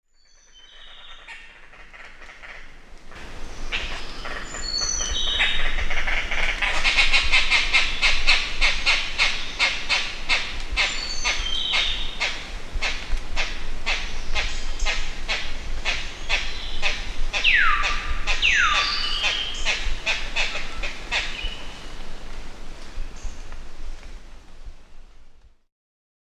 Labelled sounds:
Oriental Dollarbird (Eurystomus orientalis)
- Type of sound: song
- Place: Cuc Phuong, Vietnam
- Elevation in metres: 200